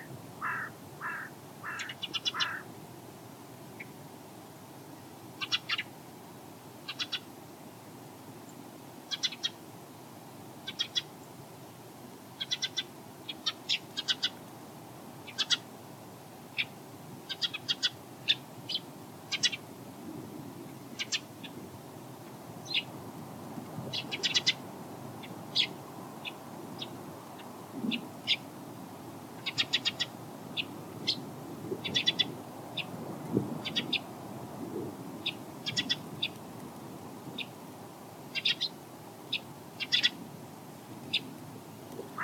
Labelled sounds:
Eurasian Tree Sparrow (Passer montanus)
- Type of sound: call